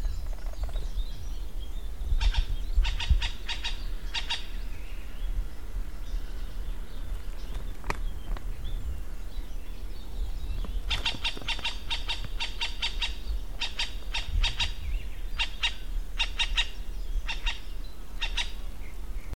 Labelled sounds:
White-tailed Jay (Cyanocorax mystacalis)
- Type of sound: alarm call